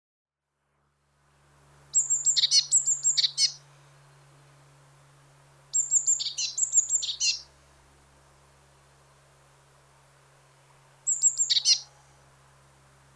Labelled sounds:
Eurasian Blue Tit (Cyanistes caeruleus)
- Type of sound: song
- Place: Ringsaker, Hedmark, Norway
- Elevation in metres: 350
- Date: 2018-03-29 13:30